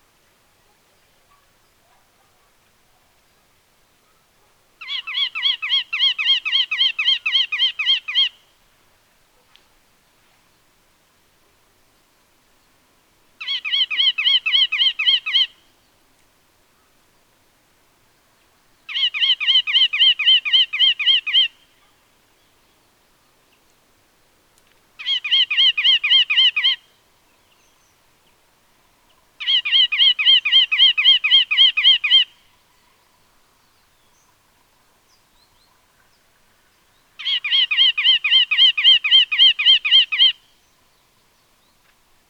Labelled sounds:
Algerian Nuthatch (Sitta ledanti)
- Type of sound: song